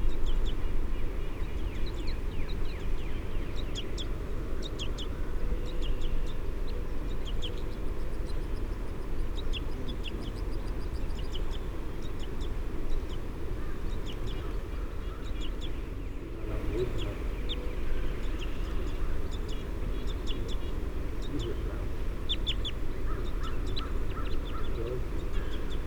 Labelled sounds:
Red Crossbill (Loxia curvirostra)
- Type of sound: call